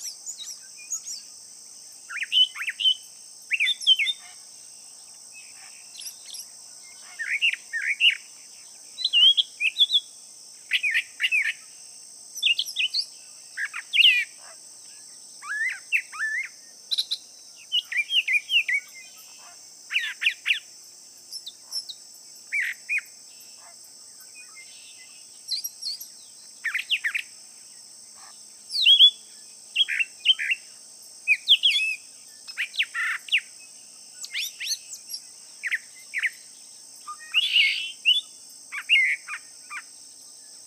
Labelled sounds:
Brown Thrasher (Toxostoma rufum)
- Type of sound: song